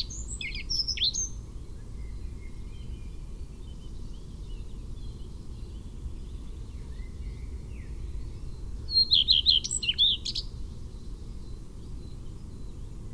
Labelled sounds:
Common Redstart (Phoenicurus phoenicurus)